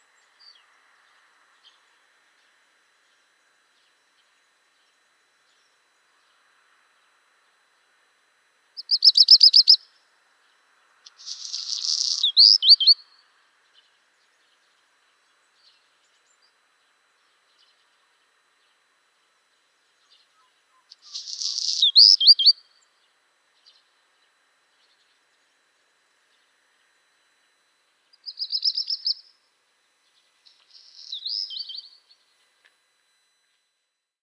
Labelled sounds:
Black Redstart (Phoenicurus ochruros)
- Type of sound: song